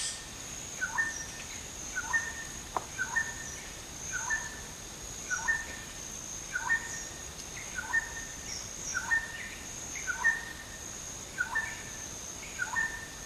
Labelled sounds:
Chestnut Wattle-eye (Platysteira castanea)
- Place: Mipoundi, Lekoko, Haut-Ogooue, Gabon
- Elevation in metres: 600
- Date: 2021-07-12 10:33
- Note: In a riparian forest, Lékédi lake Oriolus sp. ?